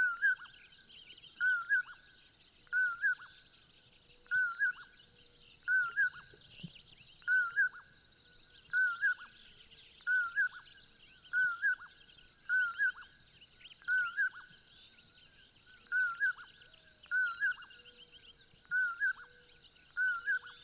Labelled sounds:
Common Poorwill (Phalaenoptilus nuttallii)